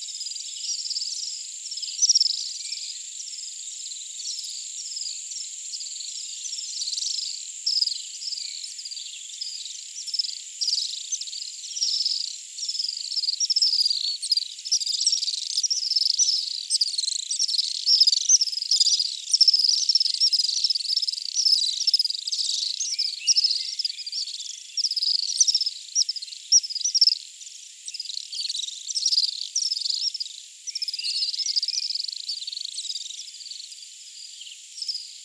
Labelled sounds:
Little Swift (Apus affinis)
- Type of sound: call